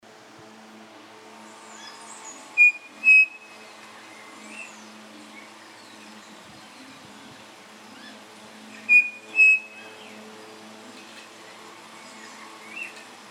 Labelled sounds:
Striped Cuckoo (Tapera naevia)
- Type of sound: song
- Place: Finca San Jorge, Morelia/Caquetá, Colombia
- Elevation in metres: 240
- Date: 2020-02-07 11:00